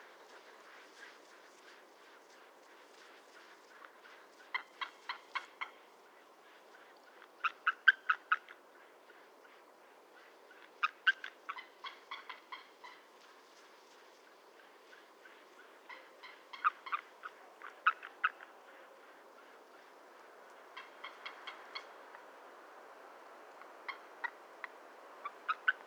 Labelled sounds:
White-tailed Eagle (Haliaeetus albicilla)
- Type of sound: alarm call